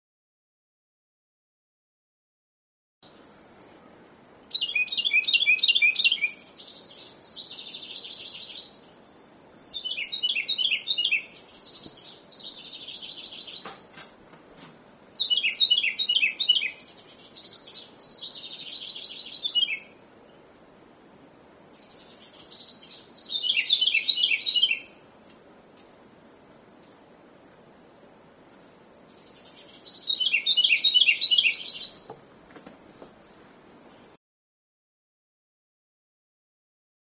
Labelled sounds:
Carolina Wren (Thryothorus ludovicianus)
- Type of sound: song
- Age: adult
- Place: Jamestown, Chautauqua County, New York, United States
- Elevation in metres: 460
- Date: 2020-07-04 05:00
- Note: Normalized to -3db. High Pass filter at 250hz. Background Species: House Wren